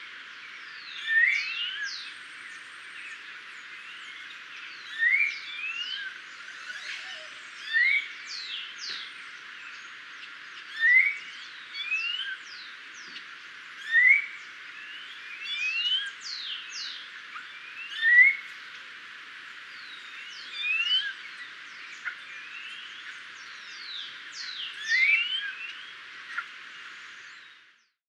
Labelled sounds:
Clay-colored Thrush (Turdus grayi)
- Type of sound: call